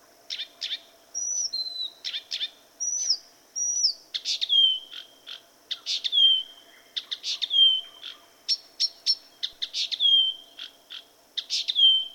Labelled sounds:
Blyth's Reed Warbler (Acrocephalus dumetorum)